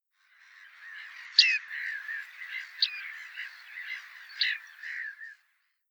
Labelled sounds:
Bearded Reedling (Panurus biarmicus)
- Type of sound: flight call
- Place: Rieselfelder, Münster, Nordrhein-Westfalen, Germany
- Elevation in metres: 50
- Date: 2017-05-07 12:35